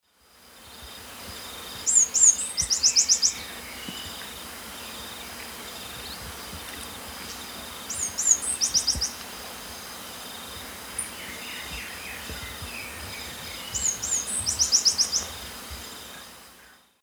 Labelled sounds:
Black-capped Sparrow (Arremon abeillei)
- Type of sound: song
- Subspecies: nigriceps
- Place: Zamora-Chinchipe: Zumba area, Ecuador
- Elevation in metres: 900
- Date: 1995-10-27